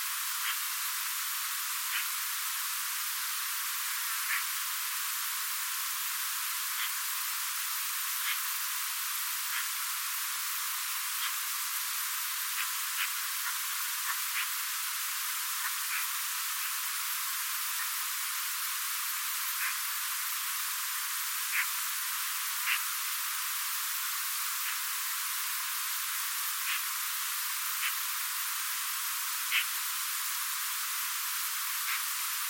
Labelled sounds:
Eurasian Magpie (Pica pica)
- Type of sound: call